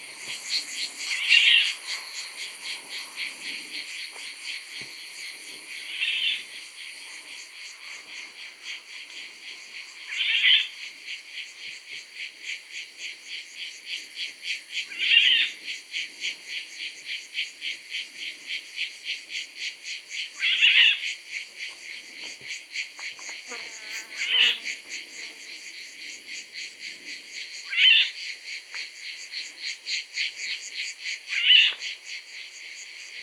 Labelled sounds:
Eurasian Golden Oriole (Oriolus oriolus)
- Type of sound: call, call from a perch
- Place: Générac, Gard, Occitanie, France
- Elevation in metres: 90
- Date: 2017-07-22 20:30